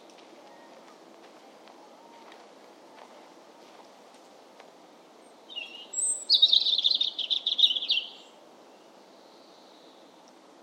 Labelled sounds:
European Robin (Erithacus rubecula)
- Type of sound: song